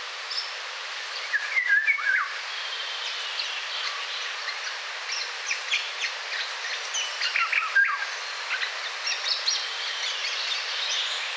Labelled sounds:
Eurasian Golden Oriole (Oriolus oriolus)